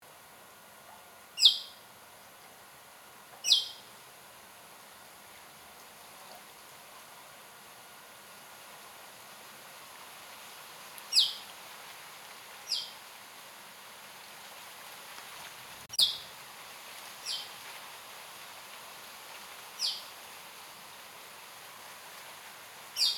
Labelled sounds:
White-chinned Thrush (Turdus aurantius)
- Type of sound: call
- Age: adult
- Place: Drapers, Portland Parish, Jamaica
- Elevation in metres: 130
- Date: 2022-12-16 07:00
- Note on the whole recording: About 10m away in manicured hotel gardens surrounded by forest